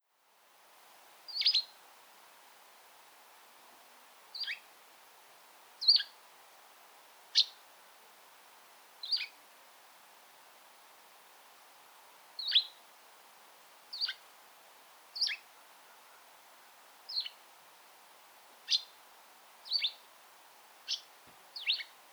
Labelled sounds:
Eurasian Tree Sparrow (Passer montanus)
- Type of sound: call
- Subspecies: montanus
- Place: Järveküla, Tarvastu Parish, Viljandi County, Estonia
- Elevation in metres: 50
- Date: 2021-01-01 10:00
- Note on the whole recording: Slie-calls. HPF, NR, intervals shortened